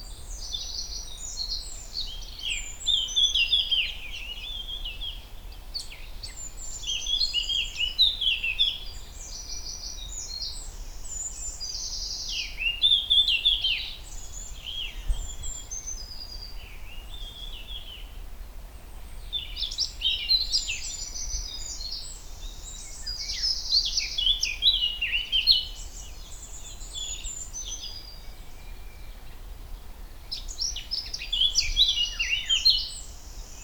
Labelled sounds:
Eurasian Blackcap (Sylvia atricapilla)
- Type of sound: song